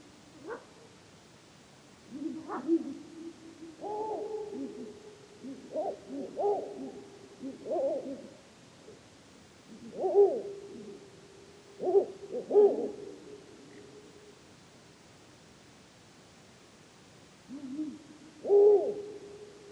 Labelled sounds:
Ural Owl (Strix uralensis)
- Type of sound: song